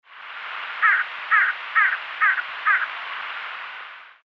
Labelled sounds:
Giant Snipe (Gallinago undulata)
- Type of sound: song
- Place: PN San Rafael-Di Tore, Itapua, Paraguay
- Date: 2000-07-28